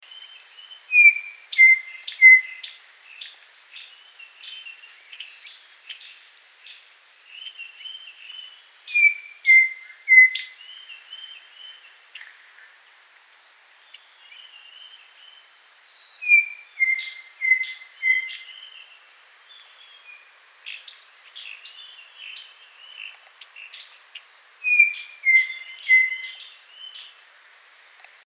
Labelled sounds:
Chinspot Batis (Batis molitor)
- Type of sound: call
- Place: Samala Camp, Manu Gate North Luangwa NP, Northern Province, Zambia
- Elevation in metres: 1200
- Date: 2021-03-07 00:00